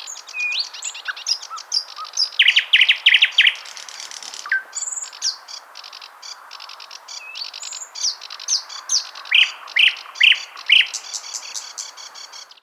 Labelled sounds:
Thrush Nightingale (Luscinia luscinia)
- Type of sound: song